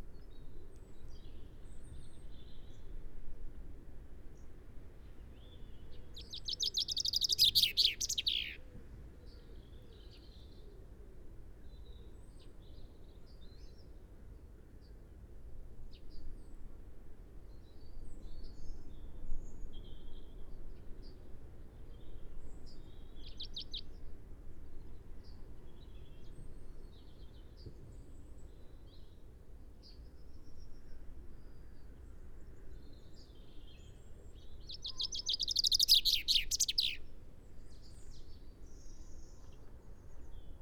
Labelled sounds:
Common Chaffinch (Fringilla coelebs)
- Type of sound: song